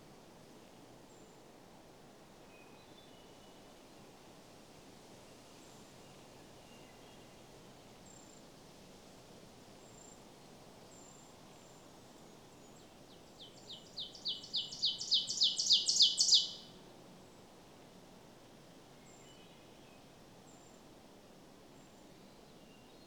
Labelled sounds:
Ovenbird (Seiurus aurocapilla)
- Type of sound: song